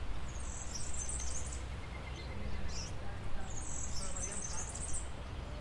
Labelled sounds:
European Serin (Serinus serinus)
- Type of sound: call, subsong
- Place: Baix Camp (near Cambrils), Tarragona, Catalunya, Spain
- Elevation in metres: 0
- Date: 2020-06-13 11:30